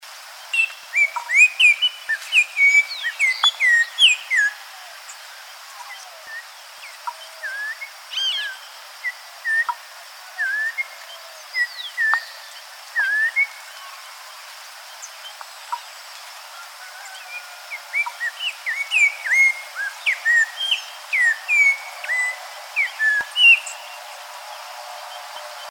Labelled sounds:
Yellow-backed Oriole (Icterus chrysater)
- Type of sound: song
- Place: Above Jardín, Antioquia, Colombia
- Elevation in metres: 2080
- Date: 2007-02-17 09:36